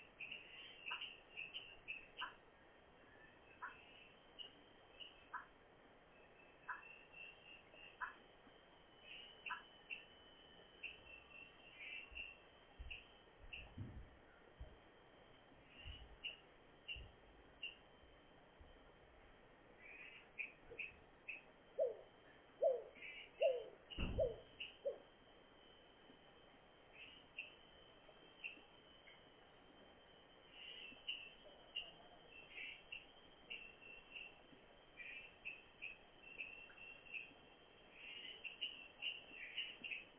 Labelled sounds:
Mottled Owl (Strix virgata)
- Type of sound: song